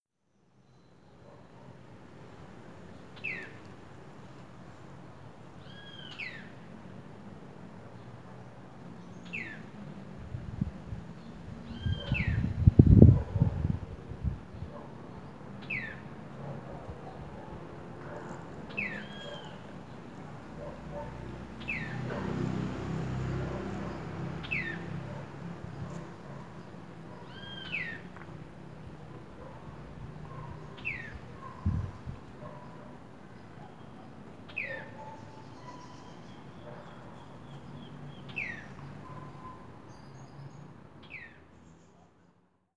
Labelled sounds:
Large Elaenia (Elaenia spectabilis)
- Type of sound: song
- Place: Posadas, Capital, Misiónes, Argentina
- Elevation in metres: 130
- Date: 2017-11-17 08:30
- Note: Individuo adulto registrado en un sector de arbustos aledaño al Arroyo Itá